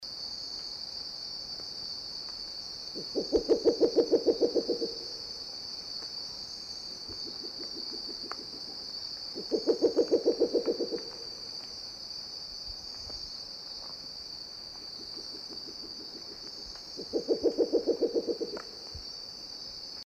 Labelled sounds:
Spectacled Owl (Pulsatrix perspicillata)
- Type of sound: song
- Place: Jejui-mi, casa de Kim, RN Bosque Mbaracayú, Canindeyú, Paraguay
- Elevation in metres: 190
- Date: 1996-04-30 02:00
- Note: Grabación sin modificar, convertida de wav a mp3; 2 ejemplares, el más próximo a unos 25 m (posa c.15 m altura); luna muy crecida, cielo despejado, temperatura muy suave (c. 24º)